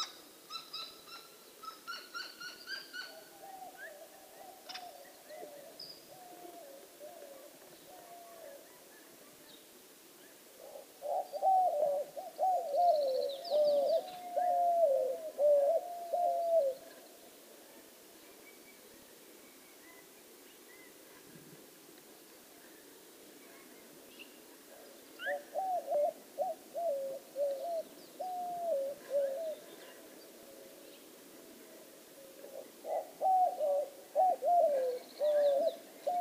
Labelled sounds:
White-winged Dove (Zenaida asiatica)